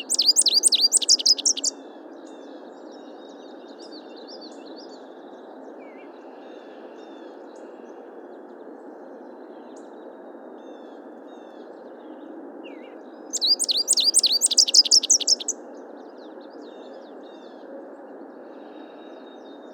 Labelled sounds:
American Goldfinch (Spinus tristis)
- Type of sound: song